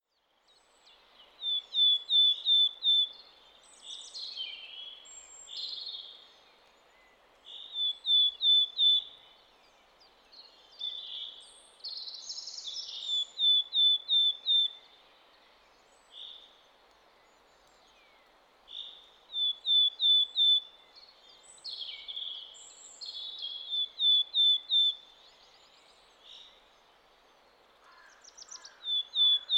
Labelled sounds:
Willow Tit (Poecile montanus)
- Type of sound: song
- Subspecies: montanus
- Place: Vallunga, Selva, Trentino-South Tyrol, Italy
- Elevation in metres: 1800
- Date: 2022-06-22 06:00